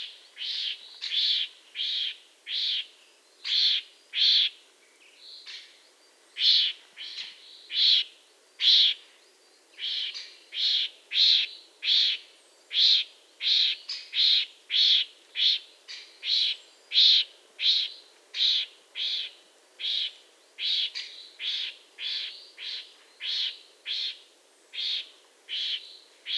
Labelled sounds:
Corsican Nuthatch (Sitta whiteheadi)